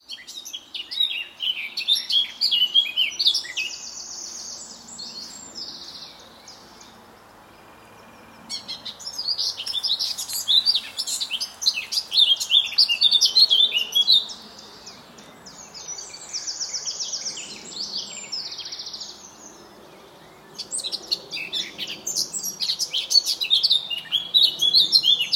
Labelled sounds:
Eurasian Blackcap (Sylvia atricapilla)
- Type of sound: song
- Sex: male
- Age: adult
- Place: Papercourt Lake (near Ripley), Surrey, England, United Kingdom
- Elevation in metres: 20
- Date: 2022-04-30 09:00
- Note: Edited in Audacity - high-pass-filter and normalised -3 decibels scrub and bushes in mixed deciduous and conifer wood bird showing occasionally but mostly hidden seen clearly as male with rich blackcap